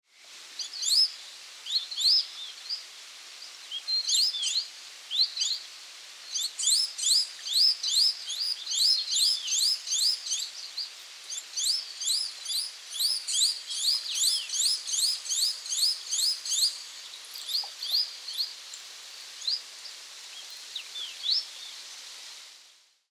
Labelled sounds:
Common Rosefinch (Carpodacus erythrinus)
- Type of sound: begging call
- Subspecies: erythrinus
- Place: Rachmanovskiy lake, Altai, Kazakhstan
- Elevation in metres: 1770
- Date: 2013-07-02 11:30